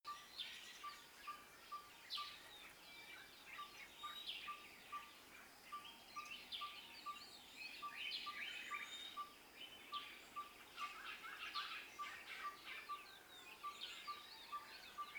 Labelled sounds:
Yellow-rumped Tinkerbird (Pogoniulus bilineatus)
- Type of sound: song
- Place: Mbam et Djerem National Park, WCS headquarters, Cameroon
- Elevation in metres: 850
- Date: 2019-03-13 06:00